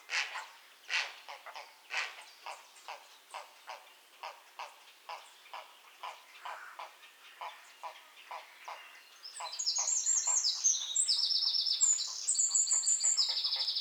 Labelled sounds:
Grey Heron (Ardea cinerea)